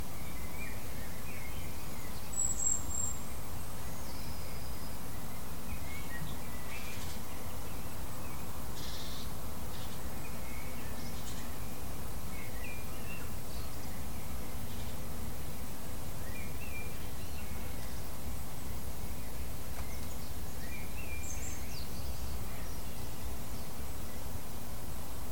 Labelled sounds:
Great Tit (Parus major)
- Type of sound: call
- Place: Amersfoort, Graaf Janlaan, Utrecht, Netherlands
- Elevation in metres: 10
- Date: 2019-03-19 06:16
- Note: Not sure, but often heardhigh-frequence calls like this from this species.n Saturday 23th March I 've heard exact the same call, immediately followed by a known Parus major call